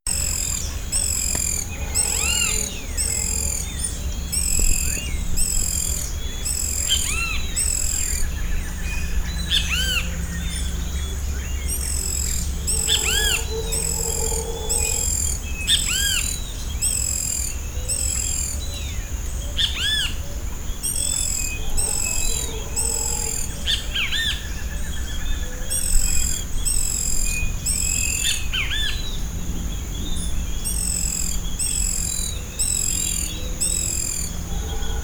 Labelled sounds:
Violet-bellied Hummingbird (Chlorestes julie)
- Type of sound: song
- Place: Finca Bayano (La Jagua Marsh), Panama
- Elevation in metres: 0
- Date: 2018-01-25 06:32